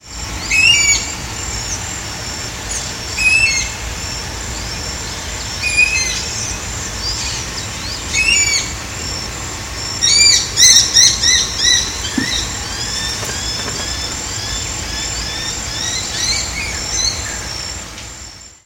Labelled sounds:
Guira Cuckoo (Guira guira)
- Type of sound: alarm call, call
- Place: Comandatuba Island, Una, Bahia, Brazil
- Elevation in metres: 0
- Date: 2013-01-27 09:00